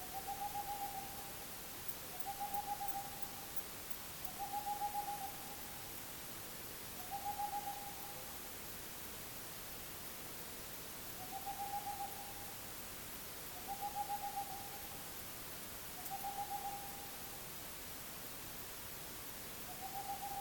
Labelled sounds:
Boreal Owl (Aegolius funereus)